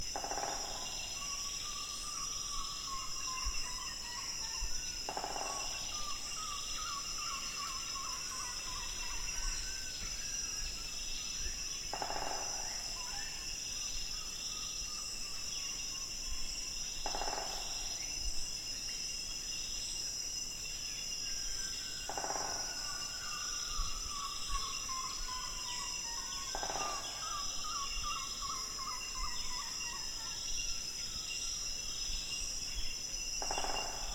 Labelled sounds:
Red-billed Dwarf Hornbill (Lophoceros camurus)
- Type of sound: song
- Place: Parc National de la Forêt de Taï, Ivory Coast
- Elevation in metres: 130
- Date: 2015-03-04 09:30